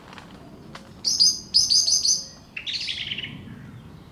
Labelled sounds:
Common Blackbird (Turdus merula)
- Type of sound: alarm call
- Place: Gaaden, Mödling District, Lower Austria, Austria
- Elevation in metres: 360
- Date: 2022-05-05 19:30